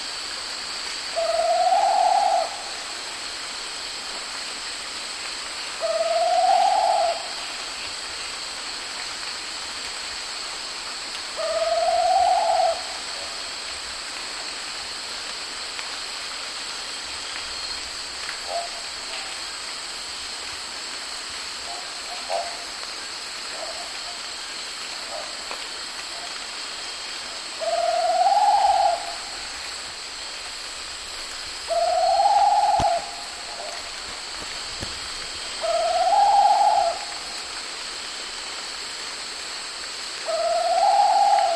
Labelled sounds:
Large Frogmouth (Batrachostomus auritus)